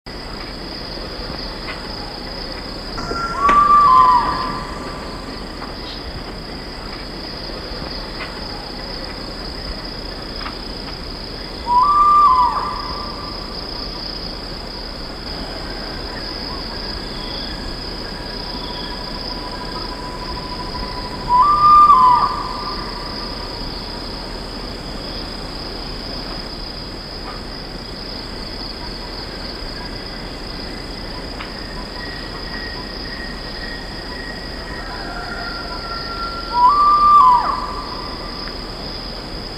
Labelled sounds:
Spot-bellied Eagle-Owl (Bubo nipalensis)
- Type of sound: m (valley bottom) call
- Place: Khao Soi Dao Tai, Khao Soi Dao Wildlife Sanctuary, Tambon Thap Sai, Amphoe Pong Nam Ron, Chang Wat Chanthaburi, Thailand
- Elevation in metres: 100
- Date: 1983-03-18 05:00